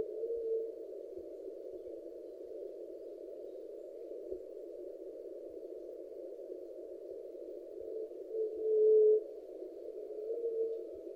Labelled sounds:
White-tipped Dove (Leptotila verreauxi)
- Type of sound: call